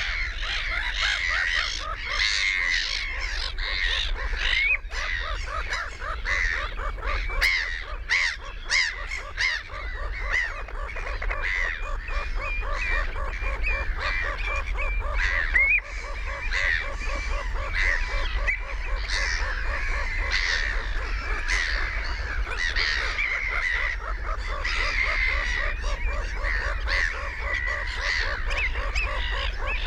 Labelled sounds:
Black-headed Gull (Chroicocephalus ridibundus)